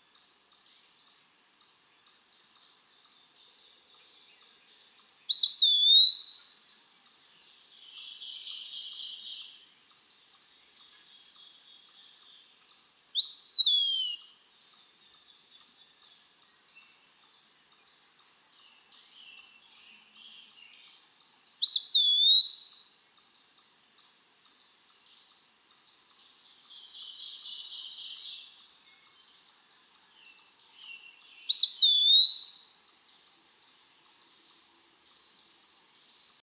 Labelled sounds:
Eastern Wood Pewee (Contopus virens)
- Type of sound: song